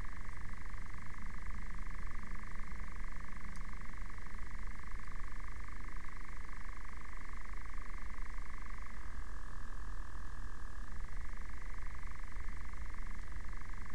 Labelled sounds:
European Nightjar (Caprimulgus europaeus)
- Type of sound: song